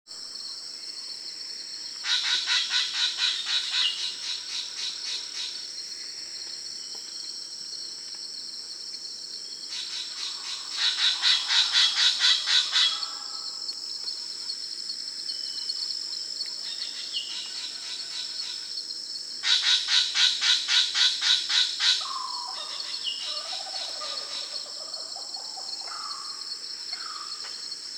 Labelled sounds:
Spangled Drongo (Dicrurus bracteatus)
- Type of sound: call
- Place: Kingfisher Park Julatten, Atherton Tableland Qld, Australia
- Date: 2011-12-24 05:01